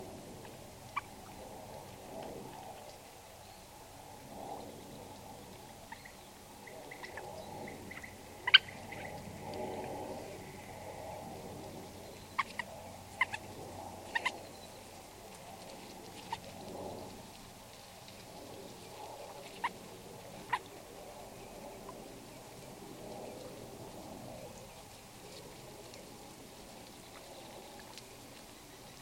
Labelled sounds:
Common Moorhen (Gallinula chloropus)
- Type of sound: alarm call, call
- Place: Trögden, Uppsala län, Sweden
- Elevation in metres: 10
- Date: 2016-07-05 03:00
- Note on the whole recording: The call comes intermittently with bouts starting at 01:21 and 00:08. Initially thought to be an unidentified mammal, but Moorhen (Gallinula chloropus) has been suggested. The general character of each individual call is reminiscent of Moorhen, but I've been unable to find a record of similar call sequences. Recorded in farmland from a bridge across a ditch overgrown with reeds and with little open water surface left, but the sound came from tall herbs and grasses nearby